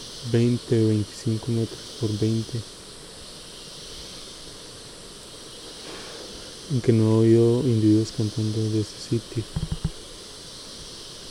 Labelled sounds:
Long-billed Hermit (Phaethornis longirostris)
- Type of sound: song